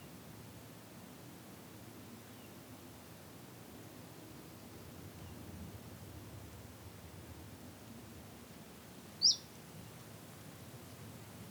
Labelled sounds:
Common Chiffchaff (Phylloscopus collybita)
- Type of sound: call